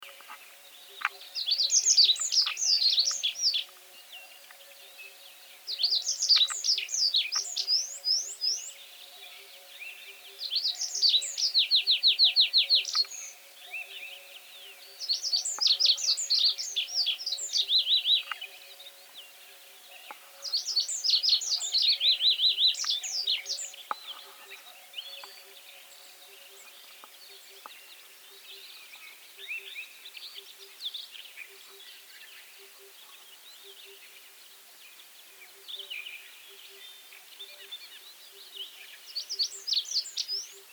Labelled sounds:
Olive-backed Pipit (Anthus hodgsoni)
- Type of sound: song
- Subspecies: yunnanensis
- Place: Mongonmorit, Tov, Mongolia
- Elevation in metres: 2000
- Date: 2017-06-07 04:24